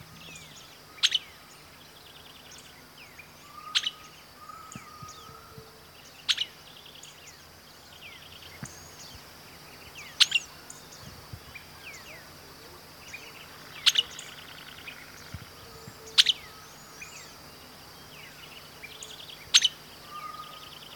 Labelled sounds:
Streaked Flycatcher (Myiodynastes maculatus)
- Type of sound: call
- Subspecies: solitarius
- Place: Estancia Garay Cué, San Alfredo, Concepción, Paraguay
- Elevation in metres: 160
- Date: 2014-09-16 08:00